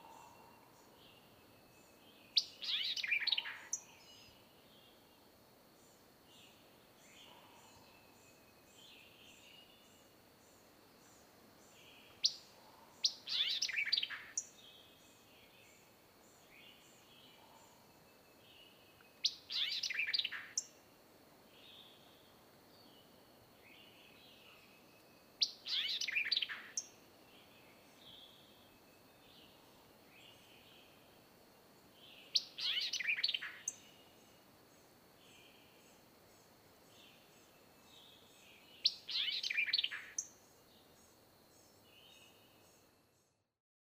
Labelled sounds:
White-eyed Vireo (Vireo griseus)
- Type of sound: song